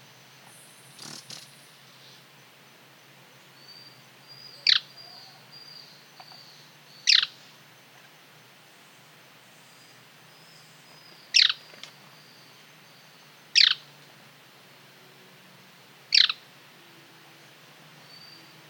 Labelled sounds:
White-bearded Manakin (Manacus manacus)
- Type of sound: call